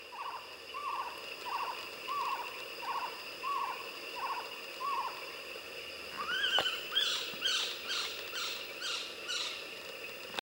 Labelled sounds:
African Barred Owlet (Glaucidium capense)
- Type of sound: song
- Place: Choma, Southern, Zambia
- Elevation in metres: 1300
- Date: 2015-05-08 11:00
- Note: Typical purring calls followed by alarm screeching. We believe an African Wood Owl attacked (or attempted to) this individual